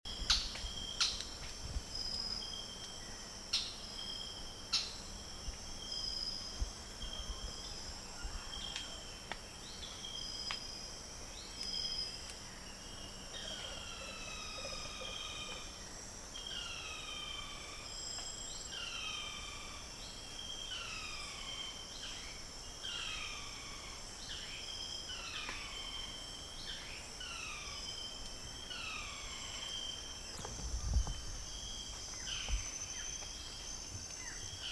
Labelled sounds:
Olive-backed Foliage-gleaner (Automolus infuscatus)
- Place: PNN Chiribiquete, cuñaré, Colombia
- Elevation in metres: 350
- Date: 2000-01-11